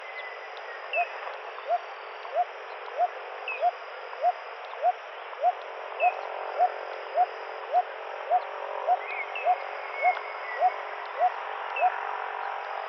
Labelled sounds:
Plain-breasted Ground Dove (Columbina minuta)
- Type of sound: call, song
- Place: South of Palermo, Bolivia
- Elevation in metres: 190
- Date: 2021-05-09 07:34
- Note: in serrado, scattered trees. this species is rare to uncommon here